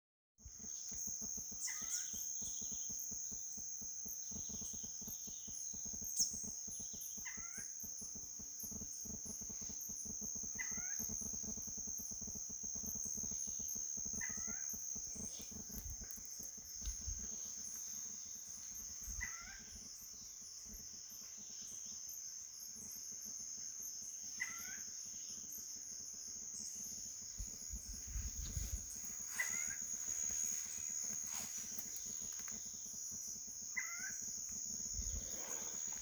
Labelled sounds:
Ruddy Foliage-gleaner (Clibanornis rubiginosus)
- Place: Reserva Natural Manantial de la Aurora, Lebrija, Santander, Colombia
- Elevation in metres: 1000
- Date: 2020-10-18 02:30